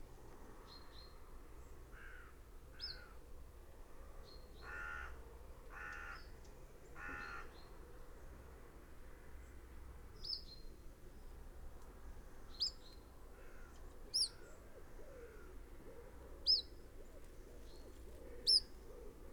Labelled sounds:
Common Chiffchaff (Phylloscopus collybita)
- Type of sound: call
- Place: Ryedale District (near Helperthorpe), North Yorkshire, England, United Kingdom
- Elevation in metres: 80
- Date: 2017-08-16 06:50